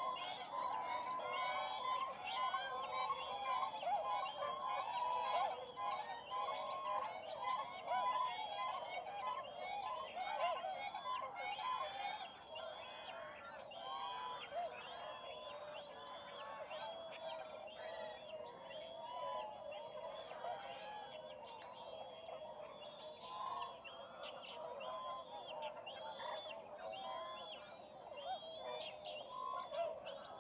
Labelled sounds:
Siberian Crane (Leucogeranus leucogeranus)